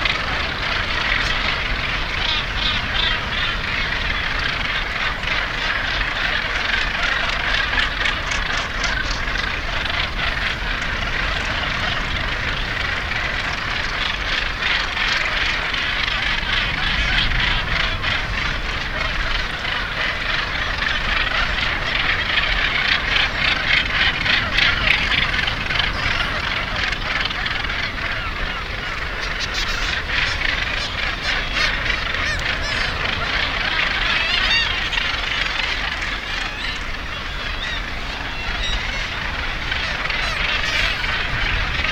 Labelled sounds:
Northern Gannet (Morus bassanus)